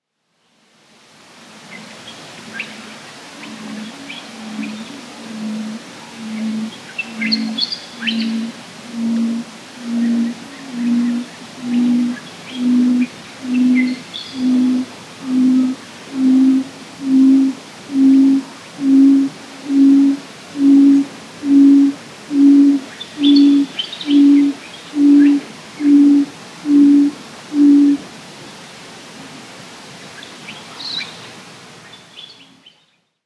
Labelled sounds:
Painted Buttonquail (Turnix varius)
- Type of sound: song
- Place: Nombinnie Nature Reserve, New South Wales, Australia
- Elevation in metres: 160
- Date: 2016-09-08 07:00